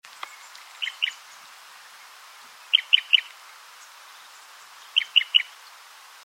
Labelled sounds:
Bar-throated Apalis (Apalis thoracica)
- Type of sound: call
- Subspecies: griseopyga
- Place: Koeberg Nature Reserve, South Africa
- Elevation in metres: 20
- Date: 2010-05-28 9:33